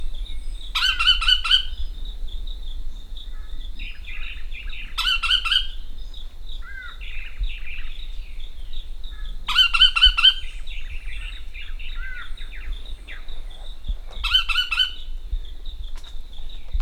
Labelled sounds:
White-eyed Foliage-gleaner (Automolus leucophthalmus)
- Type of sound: song
- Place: Bandeira, Minas Gerais, Brazil
- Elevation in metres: 400
- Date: 2016-09-19 07:00